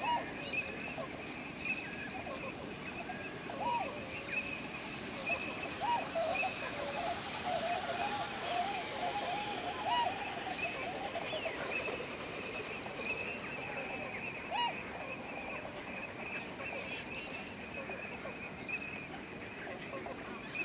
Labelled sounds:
Tundra Swan (Cygnus columbianus)